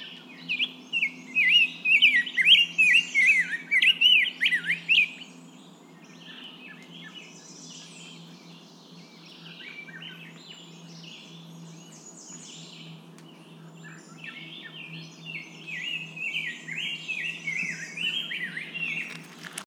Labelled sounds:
Rose-breasted Grosbeak (Pheucticus ludovicianus)
- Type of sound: song